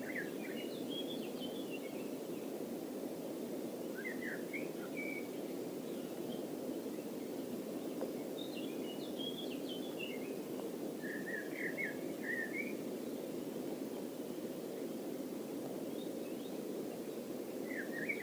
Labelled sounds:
Common Blackbird (Turdus merula)
- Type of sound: song